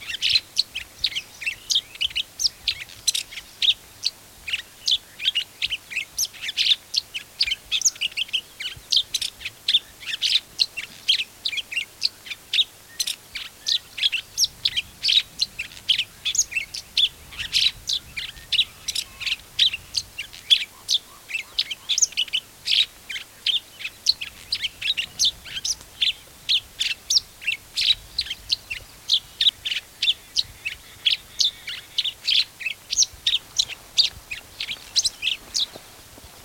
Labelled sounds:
Yellow-throated Sparrow (Gymnoris xanthocollis)
- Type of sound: song